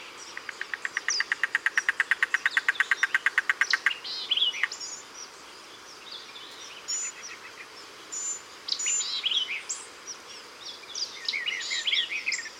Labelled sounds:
Yellow-billed Cuckoo (Coccyzus americanus)
- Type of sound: call, song
- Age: adult
- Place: San Juan, Hidalgo County, Texas, United States
- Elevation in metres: 30
- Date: 2022-07-07 18:15
- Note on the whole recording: Bird was calling from 30 feet away, this was the first time I had witnessed YBCu calling, it's whole body shakes with each note, very cool